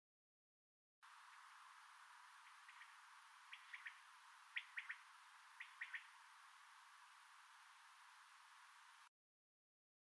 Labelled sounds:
Common Quail (Coturnix coturnix)
- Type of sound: nocturnal flight call
- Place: Poznań, Poznań, Wielkopolskie, Poland
- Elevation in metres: 80
- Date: 2020-05-30 02:00